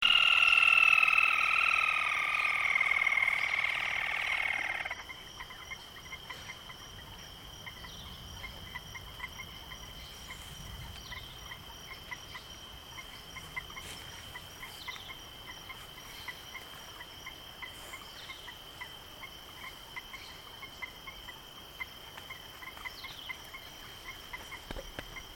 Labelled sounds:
Ruddy Crake (Laterallus ruber)
- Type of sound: song
- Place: Finca Hammonia (lower lagoon in plantation, 1.2 km below Selva Negra Lodge), Departamento de Matagalpa, Nicaragua
- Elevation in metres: 1100
- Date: 2017-10-08 05:30
- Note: Bird seen briefly, but not well enough to exclude Laterallus lateralis. Ruddy Crake has been photographed at a nearby lagoon (published on eBird), and recording matches other reference recordings. Recording made with Olympus digital voice recorder WS-853. At least 3 individuals were present, calling back and forth. The lagoon appears to be natural, with diverse and abundant aquatic vegetatin, but perhaps was created long ago as a farm pond